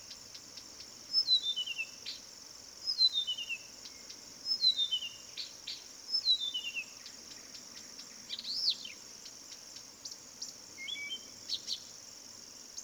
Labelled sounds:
Blyth's Reed Warbler (Acrocephalus dumetorum)
- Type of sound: song